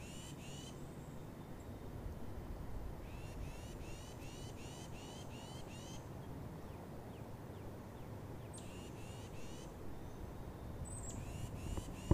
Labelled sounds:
Tufted Titmouse (Baeolophus bicolor)